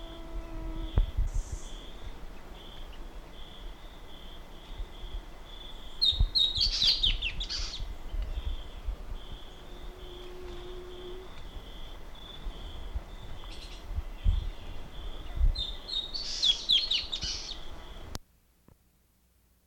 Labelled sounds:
Streak-headed Antbird (Drymophila striaticeps)
- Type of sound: song